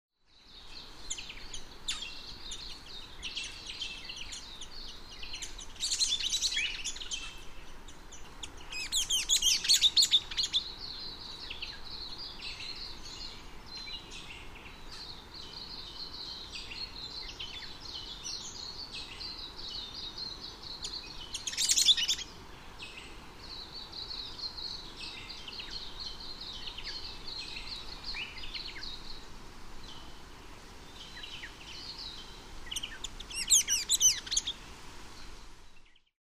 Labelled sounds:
Strong-billed Honeyeater (Melithreptus validirostris)
- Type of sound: call
- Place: Waterfall Creek State Reserve, Bruny, Tasmania, Australia
- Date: 2023-10-31 09:00